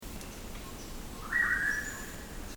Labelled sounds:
Bar-bellied Pitta (Hydrornis elliotii)
- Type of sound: song
- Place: Cat Tien National Park, Cochinchina, Vietnam